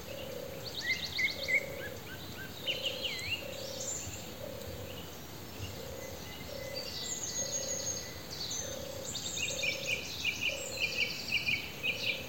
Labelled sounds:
Song Thrush (Turdus philomelos)
- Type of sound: song